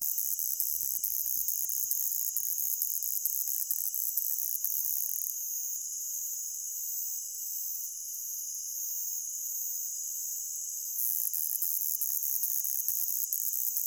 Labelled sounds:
Pacific Ducetia (Ducetia japonica)
- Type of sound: calling song
- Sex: male
- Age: adult
- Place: Queensland, Daintree (Cape Tribulation) National Park: Lync Heaven, Australia
- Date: 1997-10-31
- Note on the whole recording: Filename: duja9709.wav; tape: Fuji JP-IIx IECII/TypeII High (CrO2); tape no.: S4/1997.; night